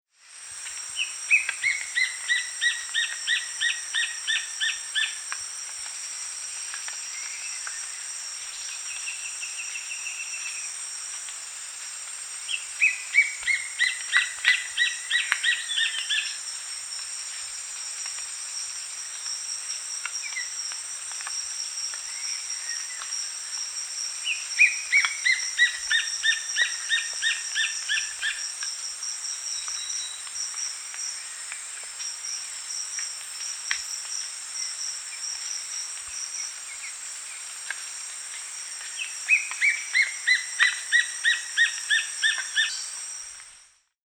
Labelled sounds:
White-flanked Antwren (Myrmotherula axillaris)
- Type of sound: song
- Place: Explornapo, Loreto, Peru
- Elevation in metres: 120
- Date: 2010-07-28 6:30